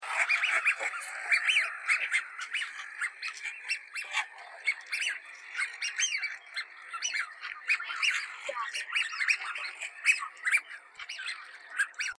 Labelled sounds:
Eurasian Wigeon (Mareca penelope)
- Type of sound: call
- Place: Shenzhen, Guangdong, China
- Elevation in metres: 130
- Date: 2022-12-02 15:48
- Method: in the hand